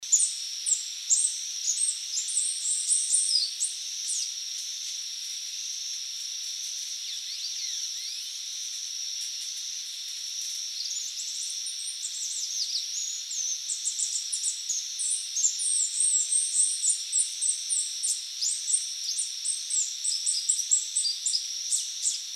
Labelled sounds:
Metallic-winged Sunbird (Aethopyga pulcherrima)
- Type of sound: song
- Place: Ulot River, Paranas, Samar National Park, Eastern Visayas, Philippines
- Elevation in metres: 140
- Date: 2020-02-25 15:14
- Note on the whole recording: [thanks to Rob Hutchinson for confirming the ID)